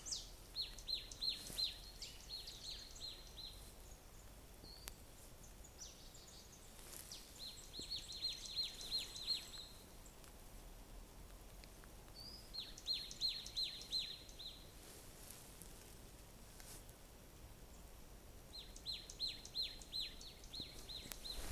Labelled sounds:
Marsh Tit (Poecile palustris)